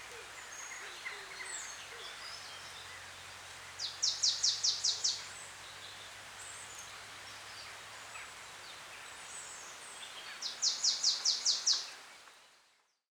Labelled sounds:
Marsh Tit (Poecile palustris)
- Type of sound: song